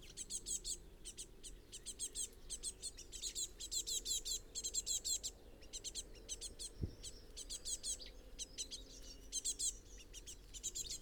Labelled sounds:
Great Tit (Parus major)
- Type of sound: call